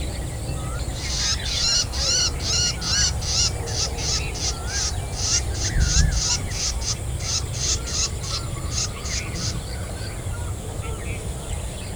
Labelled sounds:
Baikal Bush Warbler (Locustella davidi)
- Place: North 24 Parganas (near Kolkata), Presidency Division, West Bengal, India
- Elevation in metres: 0
- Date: 2023-03-31 16:00